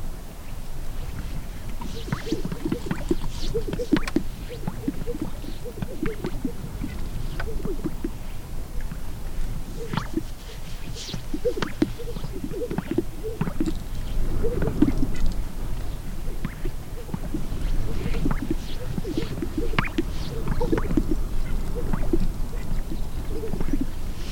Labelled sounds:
Sage Grouse (Centrocercus urophasianus)
- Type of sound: song